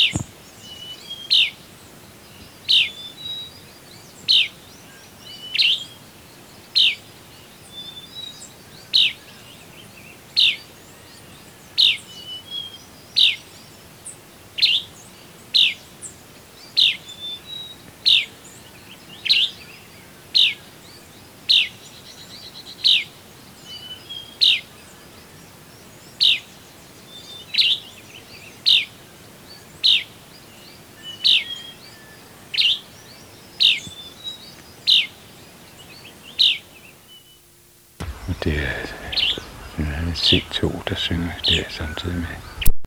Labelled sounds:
Pacific Elaenia (Myiopagis subplacens)
- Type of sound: dawn song